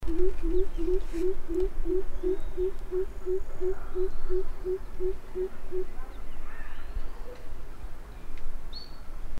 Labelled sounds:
Greater Coucal (Centropus sinensis)
- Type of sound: call
- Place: Pun-Pun Organic Farm, Amphoe Mae Taeng, Chang Wat Chiang Mai, Thailand
- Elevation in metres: 380
- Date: 2016-01-19 06:40
- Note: Pair of birds in chorus hidden in heavy brush